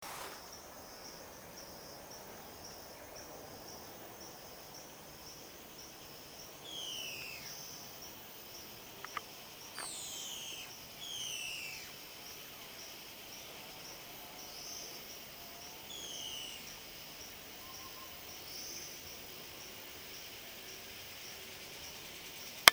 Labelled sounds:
Black-spotted Bare-eye (Phlegopsis nigromaculata)
- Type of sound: call
- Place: Rio Branco, Rio Branco, Acre, Brazil
- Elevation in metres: 160
- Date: 2014-11-01 10:07
- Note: Parque Zoobotânico belongs to the Federal University of Acre